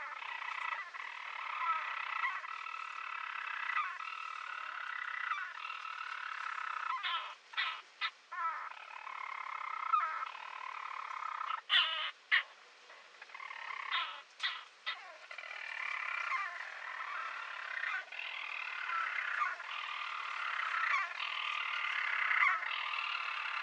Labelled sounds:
European Storm Petrel (Hydrobates pelagicus)